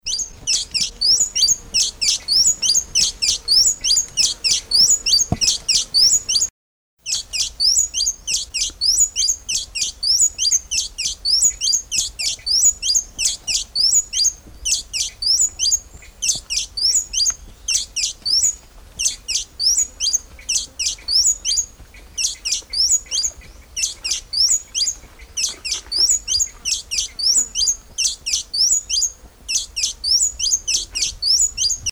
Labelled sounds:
Cinnamon-throated Hermit (Phaethornis nattereri)
- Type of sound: song
- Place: Teresina, Piauí, Brazil
- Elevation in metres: 120
- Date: 1998-03-05 17:30
- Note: Turning off BR343,10km from Teresina - bird perched 1.5m from ground in dense bush in lek, with others singing nearby - a little bigger than Phaethornis ruber or idaliae - crown dark cinnamon - throat and breast bright cinnamon - belly paler and whitish - rump cinnamon - this taxon is probably a separate species: Phaethornis maranhaoensis